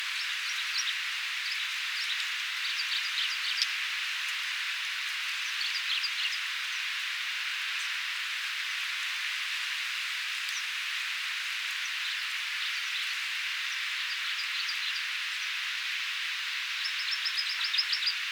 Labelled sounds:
Dusky Warbler (Phylloscopus fuscatus)
- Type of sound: song
- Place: Baikal Ringing Station, Tankhoy, Irkutsk, Russian Federation
- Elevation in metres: 440
- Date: 2018-05-19 05:47
- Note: Volume increase and high pass using Audacity. Incomplete song